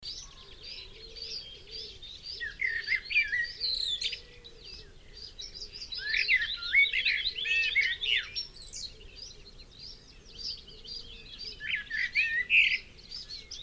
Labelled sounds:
Willow Warbler (Phylloscopus trochilus)
- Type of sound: call, song
- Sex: female, male
- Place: Ryedale District (near West Lutton), North Yorkshire, England, United Kingdom
- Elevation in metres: 100
- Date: 2011-05-16 05:30
- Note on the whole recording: Willow warbler pair soundscape ... binaural recording using dummy head ... no filtering ... think ..? that the female has left the nest and is calling persistently ... bird scarers fire three times